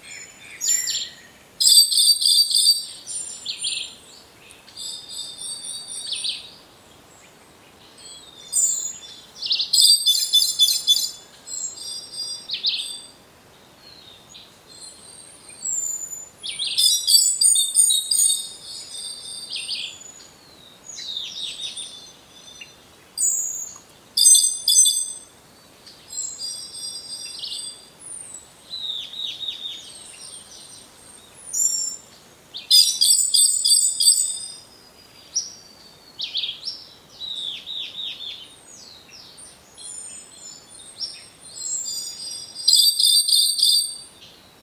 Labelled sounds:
Blacksmith Thrush (Turdus subalaris)
- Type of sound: song